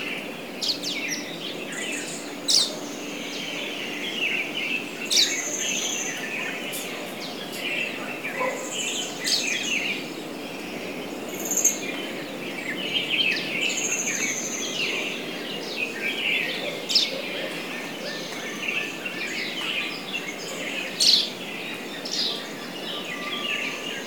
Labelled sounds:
Mauritius Grey White-eye (Zosterops mauritianus)